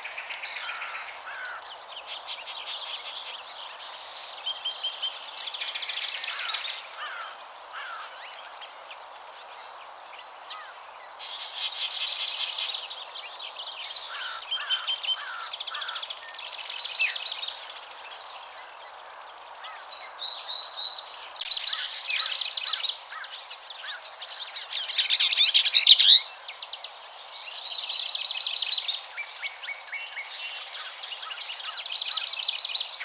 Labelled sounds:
Bell's Vireo (Vireo bellii)
- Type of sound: song